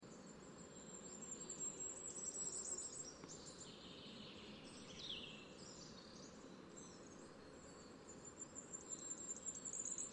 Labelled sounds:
Common Firecrest (Regulus ignicapilla)
- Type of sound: song
- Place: Vaulnaveys-le-Bas, Isère, Auvergne-Rhône-Alpes, France
- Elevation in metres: 1300
- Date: 2019-06-30 09:30